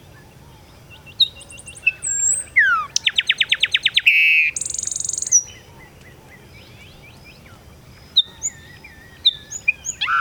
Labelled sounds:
Banded Wren (Thryophilus pleurostictus)
- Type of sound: song